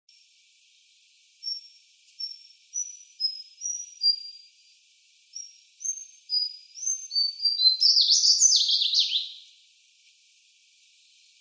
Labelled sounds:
Slaty-bellied Tesia (Tesia olivea)
- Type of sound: song
- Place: Doi Inthanon National Park, Km 34.5 Trail, Thailand
- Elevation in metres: 1600
- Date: 2012-11-29 07:30